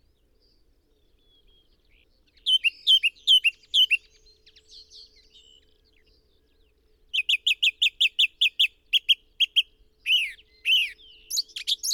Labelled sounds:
Song Thrush (Turdus philomelos)
- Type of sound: song